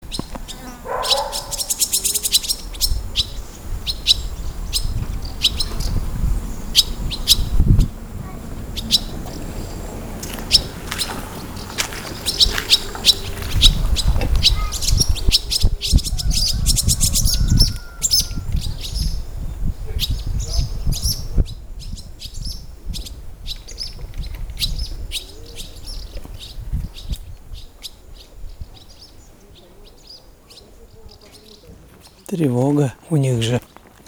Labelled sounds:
Barn Swallow (Hirundo rustica)
- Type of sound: alarm call, begging call, call
- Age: juvenile
- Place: Abchasia, Pizunda, Georgia
- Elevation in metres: 80
- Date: 2014-08-24 08:00